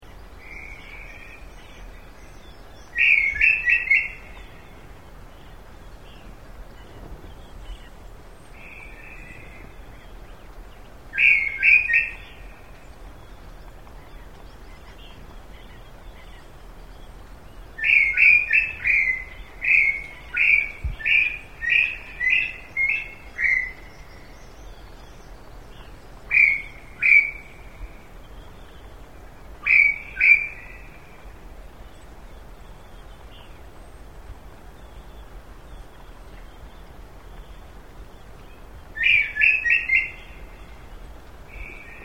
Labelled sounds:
Brown Tinamou (Crypturellus obsoletus)
- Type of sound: Song
- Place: Corani high, Cochabamba, Bolivia
- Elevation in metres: 2600
- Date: 1992-08-27
- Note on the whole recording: Several birds. Early morning